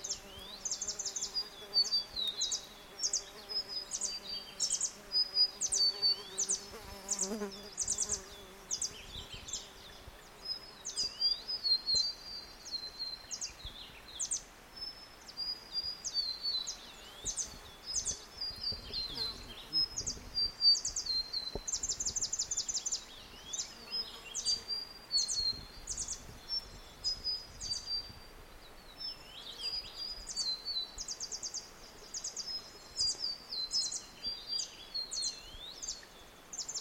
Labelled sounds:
Sichuan Leaf Warbler (Phylloscopus forresti)
- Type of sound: song